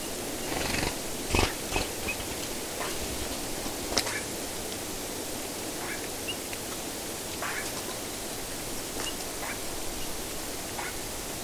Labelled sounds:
Siberian Jay (Perisoreus infaustus)
- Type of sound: call